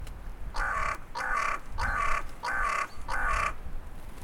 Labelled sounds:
Hooded Crow (Corvus cornix)
- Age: adult
- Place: Isle of Rum, Scotland, United Kingdom
- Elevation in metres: 10
- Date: 2021-01-31 10:40